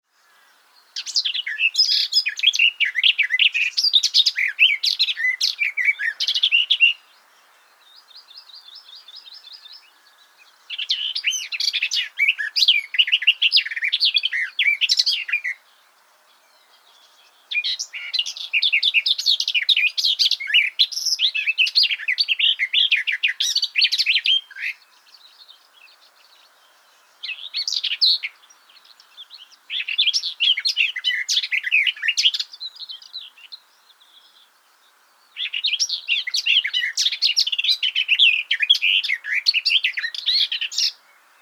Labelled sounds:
Garden Warbler (Sylvia borin)
- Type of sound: song
- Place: De Blankaart, Diksmuide, West-Vlaanderen, Belgium
- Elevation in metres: 0
- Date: 2019-04-29